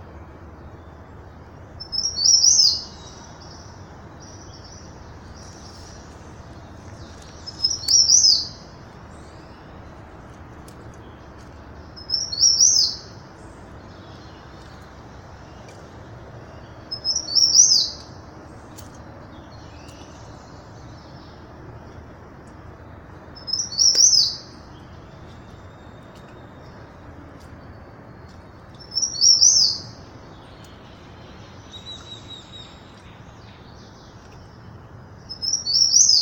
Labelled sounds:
Isthmian Wren (Cantorchilus elutus)
- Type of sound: song